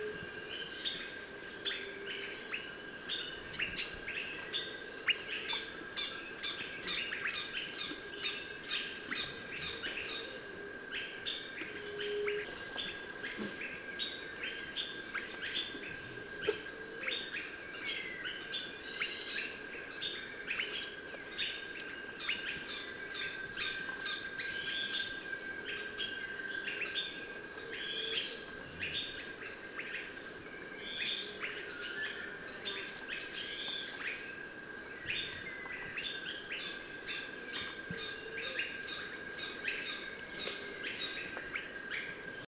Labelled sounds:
Ochre-bellied Flycatcher (Mionectes oleagineus)